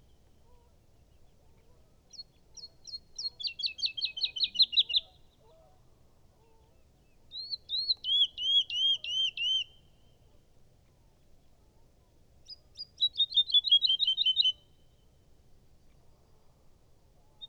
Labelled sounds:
Woodlark (Lullula arborea)
- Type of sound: song